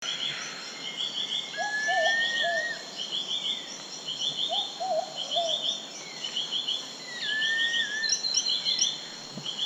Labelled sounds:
Rufous-tailed Flatbill (Ramphotrigon ruficauda)
- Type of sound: song
- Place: Cujubim, Rondônia, Brazil
- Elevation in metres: 110
- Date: 2014-11-08 07:00
- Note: FCF1219 - Fonoteca Casa da Floresta